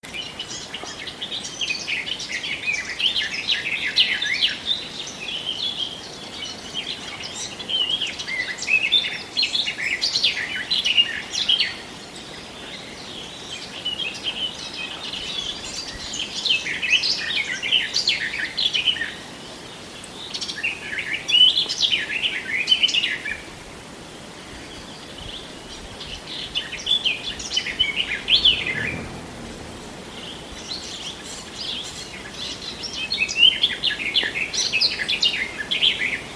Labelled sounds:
Garden Warbler (Sylvia borin)
- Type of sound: song
- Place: Kuligow, Mazowieckie region, Poland
- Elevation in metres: 60
- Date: 2009-07-17